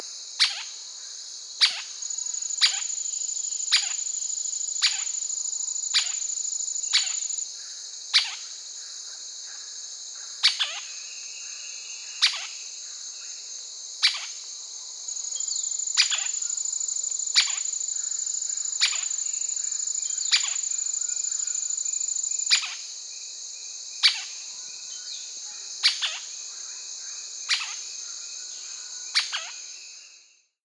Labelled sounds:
Olive-backed Foliage-gleaner (Automolus infuscatus)
- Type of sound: call
- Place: Reserva Natural Palmarí, Rio Javarí, AM, Brazil
- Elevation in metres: 80
- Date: 2018-08-25 09:00